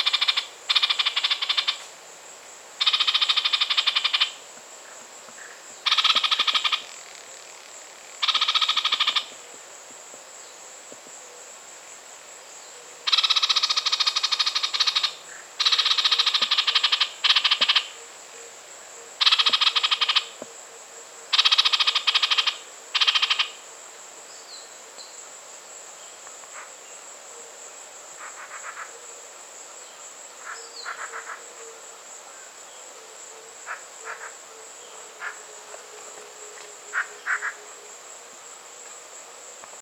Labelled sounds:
Fischer's Greenbul (Phyllastrephus fischeri)
- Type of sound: call